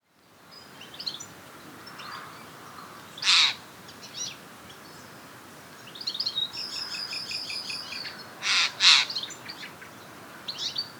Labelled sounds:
Eurasian Jay (Garrulus glandarius)
- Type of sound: call
- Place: Ribeira da Assêca - Ponte São Domingos, Tavira, Faro, Portugal
- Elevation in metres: 10
- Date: 2022-02-26 11:24